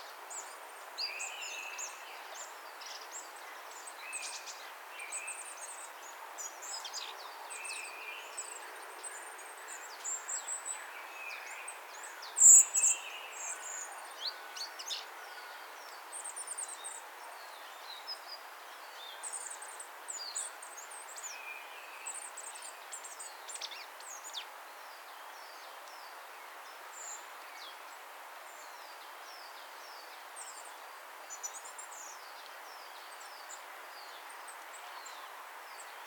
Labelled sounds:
Goldcrest (Regulus regulus)
- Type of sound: subsong